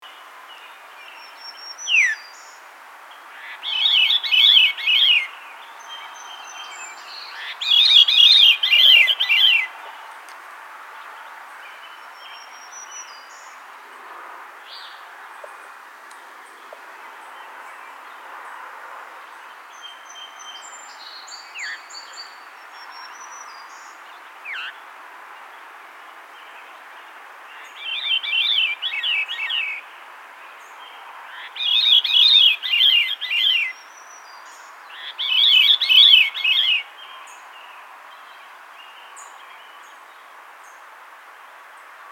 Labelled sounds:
Veery (Catharus fuscescens)
- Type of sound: call, song
- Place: Gooseberry Falls State Park, Lake, Minnesota, United States
- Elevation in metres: 220
- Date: 2013-06-16 06:32
- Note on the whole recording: Songs and two call types (one at 0:01.5 and another at e.g. 1:02.5) from a bird foraging in a wet alder/willow thicket. It kept getting closer and closer to me until finally it noticed my presence, called and flew off. Quite a lot of wind and traffic noise from nearby highway. High-pass filter below 1.5kHz. Recorded with Olympus LS-10S and Senneheiser ME66